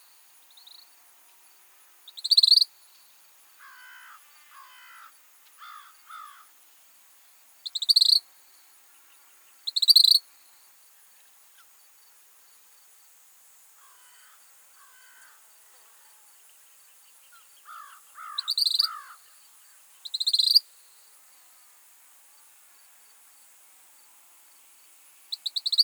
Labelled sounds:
Grey Kingbird (Tyrannus dominicensis)